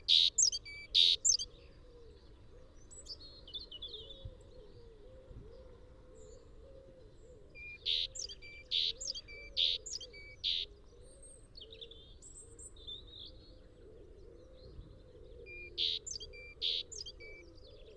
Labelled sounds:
Great Tit (Parus major)